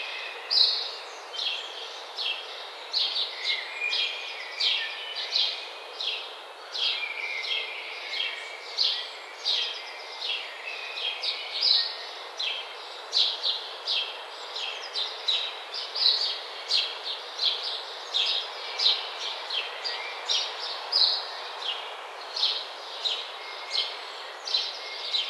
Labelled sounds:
House Sparrow (Passer domesticus)
- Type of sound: song